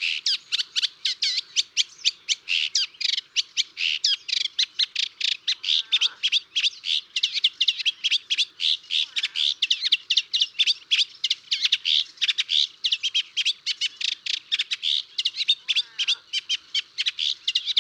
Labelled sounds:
Eurasian Reed Warbler (Acrocephalus scirpaceus)
- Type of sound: song